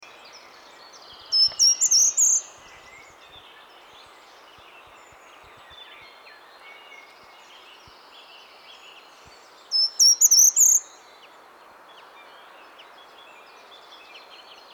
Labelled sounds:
Short-toed Treecreeper (Certhia brachydactyla)
- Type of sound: song
- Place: Dwingelderveld, Drenthe, Netherlands
- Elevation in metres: 13
- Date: 2009-03-17